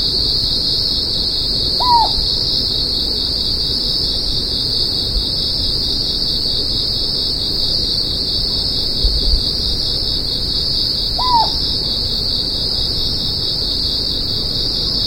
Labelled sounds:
Collared Scops Owl (Otus lettia)
- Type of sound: song